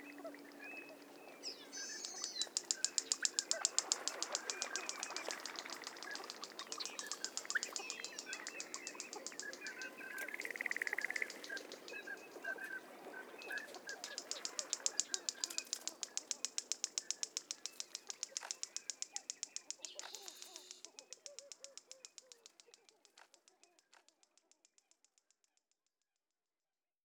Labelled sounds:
Wren-like Rushbird (Phleocryptes melanops)